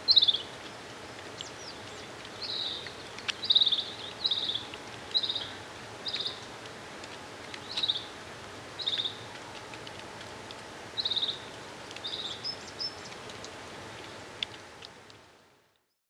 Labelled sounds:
Long-tailed Minivet (Pericrocotus ethologus)
- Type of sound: call